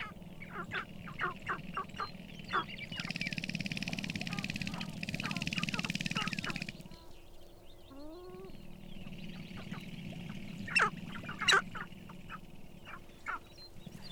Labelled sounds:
Sharp-tailed Grouse (Tympanuchus phasianellus)